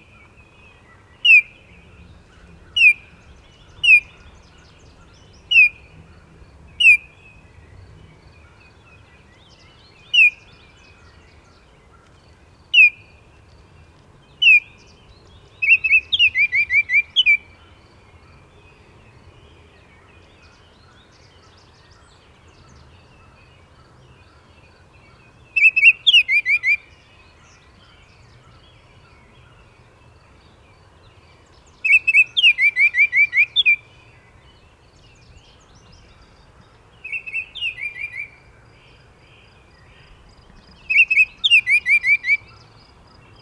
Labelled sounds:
Baltimore Oriole (Icterus galbula)